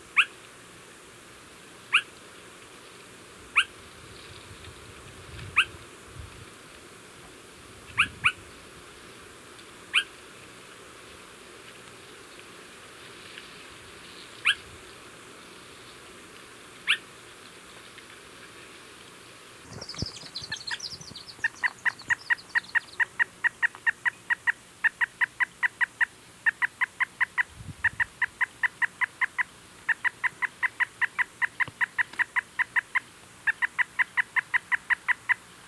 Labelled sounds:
Blackish Tapaculo (Scytalopus latrans)
- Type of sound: call